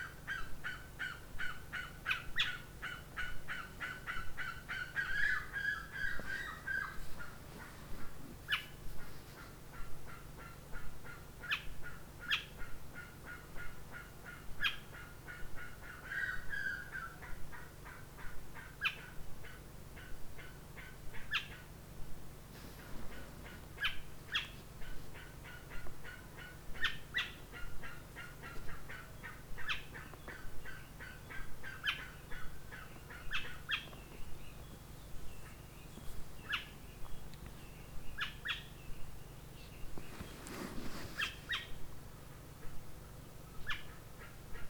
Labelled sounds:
Andean Guan (Penelope montagnii)